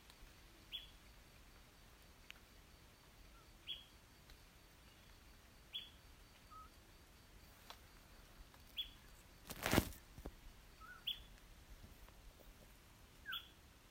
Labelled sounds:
Crested Quetzal (Pharomachrus antisianus)
- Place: Los Encuentros, Yantzaza, Provincia de Zamora Chinchipe, Ecuador
- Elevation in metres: 1550
- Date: 2021-02-16 06:00